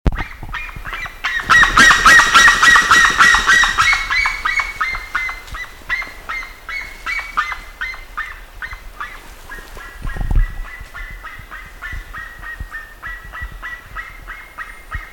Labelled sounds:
Cauca Guan (Penelope perspicax)
- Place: SFF Otún Quimbaya, vereda La Suiza, Colombia
- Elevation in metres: 1950
- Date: 2001-07-04